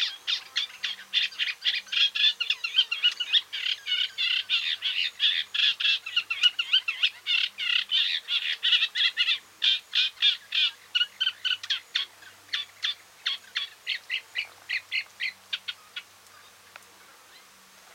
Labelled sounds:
Eurasian Reed Warbler (Acrocephalus scirpaceus)
- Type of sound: song